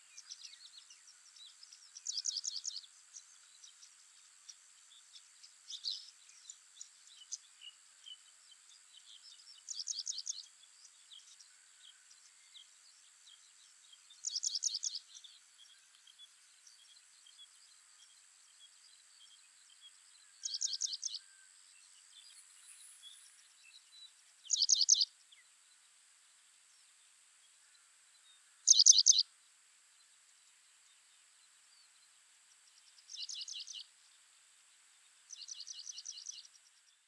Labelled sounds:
Paddyfield Pipit (Anthus rufulus)